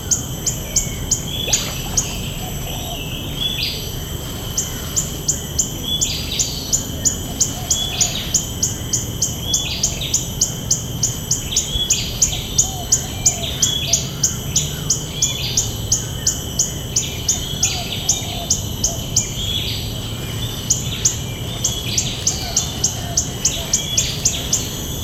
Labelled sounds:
Copper-throated Sunbird (Leptocoma calcostetha)
- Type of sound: call
- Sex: male
- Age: adult
- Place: Sungei Buloh Wetland Reseerve, Singapore
- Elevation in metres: 0
- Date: 2021-02-28 10:40